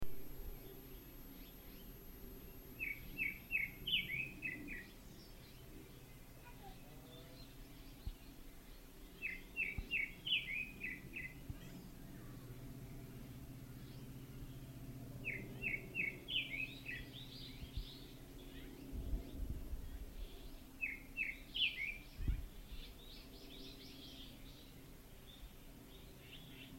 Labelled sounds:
Grey-backed Thrush (Turdus hortulorum)
- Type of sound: song
- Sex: male
- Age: adult
- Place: Gurye-gun, Jeollanam-do, South Korea
- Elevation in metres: 110
- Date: 2023-05-26 18:30